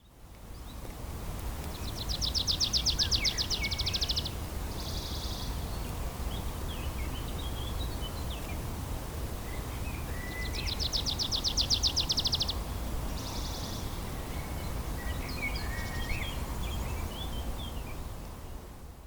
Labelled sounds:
Tree Pipit (Anthus trivialis)
- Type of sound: song
- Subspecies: trivialis
- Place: Vesancy, Ain, France
- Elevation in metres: 650
- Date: 2013-05-09 09:45